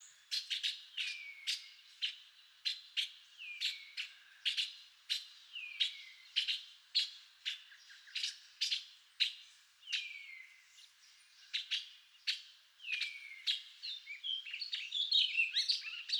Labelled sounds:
Orchard Oriole (Icterus spurius)
- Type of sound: call, song
- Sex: male
- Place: Oaxaca de Juárez, Oaxaca, Oaxaca, Mexico
- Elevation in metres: 1500
- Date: 2023-04-26 08:00